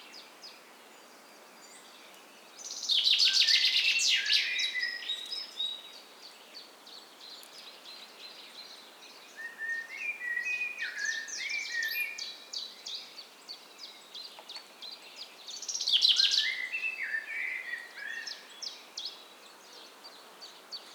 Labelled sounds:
Common Chaffinch (Fringilla coelebs)
- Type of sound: song